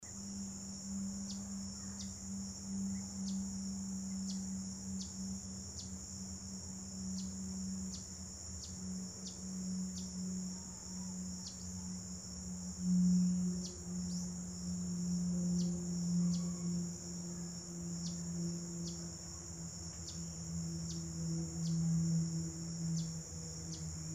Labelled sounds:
American Yellow Warbler (Setophaga aestiva)
- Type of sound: Call
- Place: El Totumo, Ibague, Tolima, Colombia
- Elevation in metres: 1000
- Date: 2008-12-17 17:15